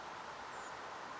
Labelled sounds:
Redwing (Turdus iliacus)
- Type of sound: nocturnal flight call
- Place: Ussac, Corrèze, Nouvelle-Aquitaine, France
- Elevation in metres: 170
- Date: 2020-11-05 20:30
- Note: During night recording